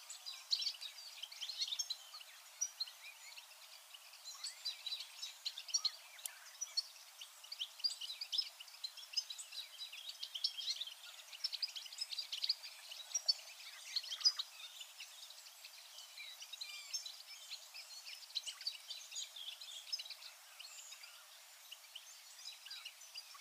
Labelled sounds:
Redwing (Turdus iliacus)